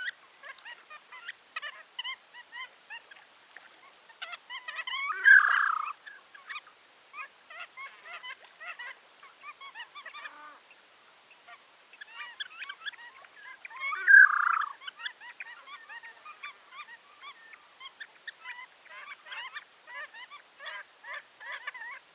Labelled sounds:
Hooded Grebe (Podiceps gallardoi)